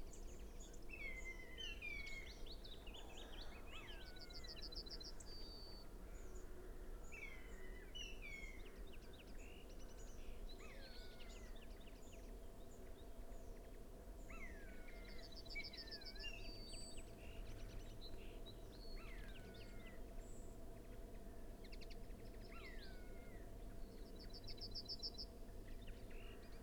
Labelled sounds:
Common Buzzard (Buteo buteo)